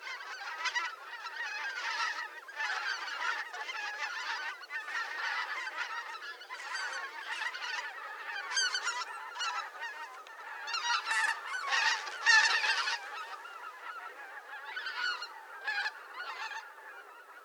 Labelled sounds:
Greater White-fronted Goose (Anser albifrons)
- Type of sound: flight call
- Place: Westbroek, De Bilt, Utrecht, Netherlands
- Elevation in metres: 0
- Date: 2015-01-19 12:00